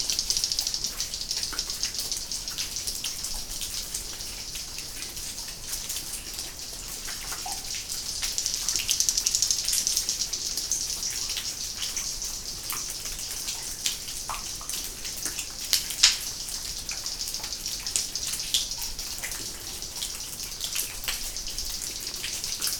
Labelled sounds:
White-rumped Swiftlet (Aerodramus spodiopygius)
- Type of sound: echolocation clicks
- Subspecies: spodiopygius
- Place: A'opo Lava Tube, Gaga'ifomauga, Western Samoa
- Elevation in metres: 220
- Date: 2017-02-17 10:00